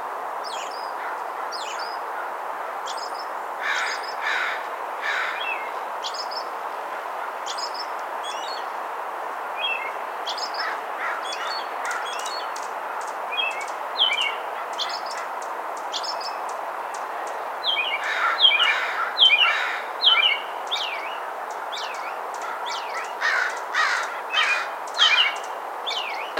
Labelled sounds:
American Robin (Turdus migratorius)